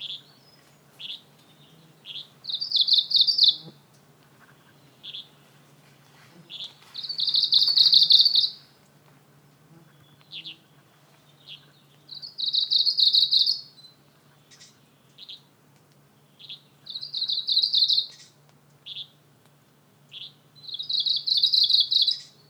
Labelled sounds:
Japanese Leaf Warbler (Phylloscopus xanthodryas)
- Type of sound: song